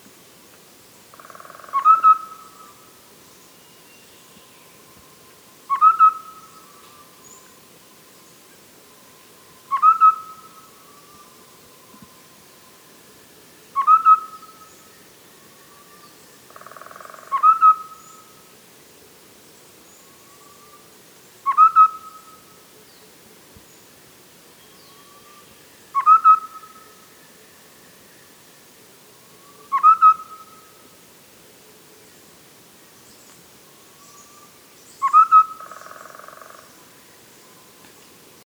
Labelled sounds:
Streak-breasted Scimitar Babbler (Pomatorhinus ruficollis)
- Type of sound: song